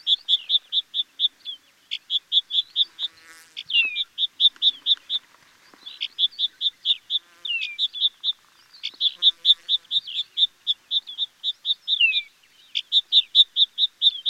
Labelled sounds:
Rosy-throated Longclaw (Macronyx ameliae)
- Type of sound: call